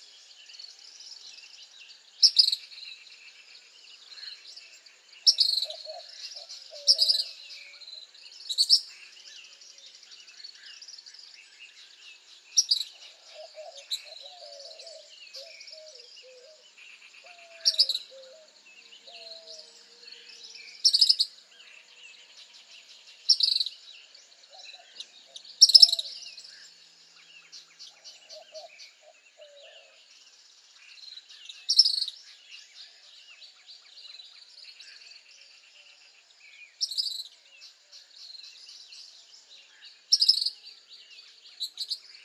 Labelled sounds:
Tropical Kingbird (Tyrannus melancholicus)
- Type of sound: call